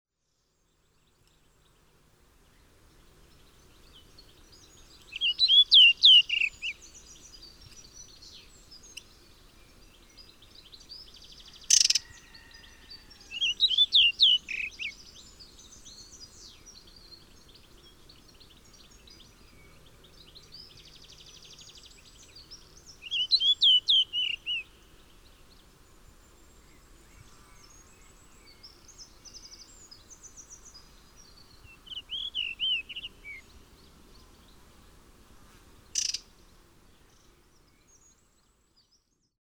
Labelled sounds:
Blue Rock Thrush (Monticola solitarius)
- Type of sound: song
- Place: Capraia (near Porto), Provincia di Livorno, Toscana, Italy
- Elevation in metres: 280
- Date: 2015-05-29 07:00